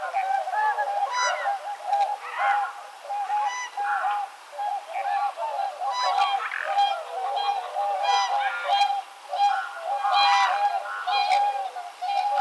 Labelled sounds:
Whooper Swan (Cygnus cygnus)